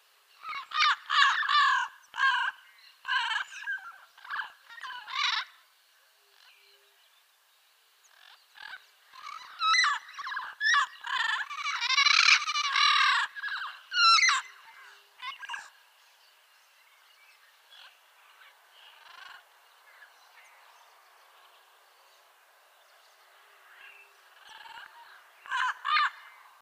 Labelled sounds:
Turquoise-fronted Amazon (Amazona aestiva)
- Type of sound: call